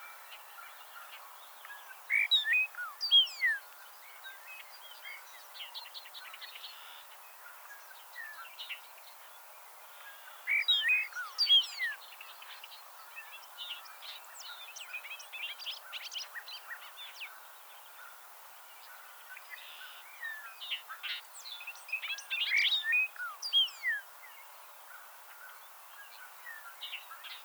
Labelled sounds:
Bobolink (Dolichonyx oryzivorus)
- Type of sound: song
- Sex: male
- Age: adult
- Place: Mike Long's Woods Road, Page County, Virginia, United States
- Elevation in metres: 260
- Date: 2003-05-10 12:29